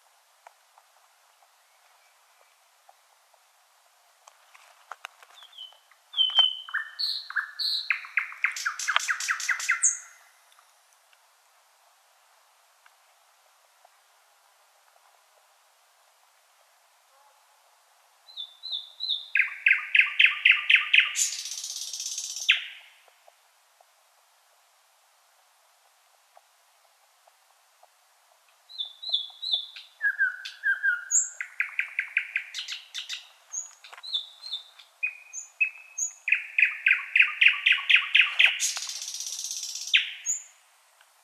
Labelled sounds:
Thrush Nightingale (Luscinia luscinia)
- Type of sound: song